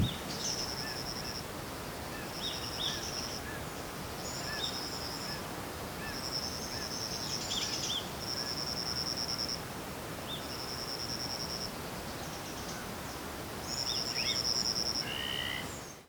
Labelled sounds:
Woodlark (Lullula arborea)
- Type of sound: call, flight call
- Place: Conceição de Tavira, Tavira, Faro, Portugal
- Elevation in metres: 40
- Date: 2020-03-11 11:15
- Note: Calls at 00:00, 00:02, 00:04, 00:07, 00:10, 00:14 Recorder: Zoom H1n. Windscreen: Zoom WSU-1 Editing: Audacity (High-pass filter 250Hz/6dB, sound normalized to -3dB)